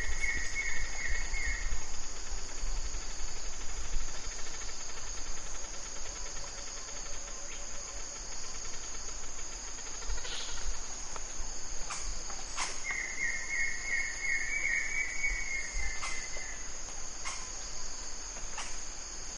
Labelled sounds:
Peruvian Recurvebill (Syndactyla ucayalae)